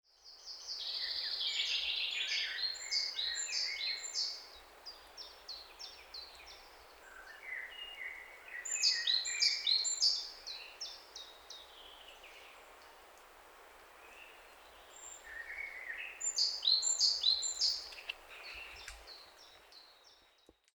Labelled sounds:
Great Tit (Parus major)
- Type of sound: song
- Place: Gmina Iłowo-Osada (near Iłowo-Osada), Działdowo County, Warmian-Masurian Voivodeship, Poland
- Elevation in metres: 160
- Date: 2014-04-25 09:30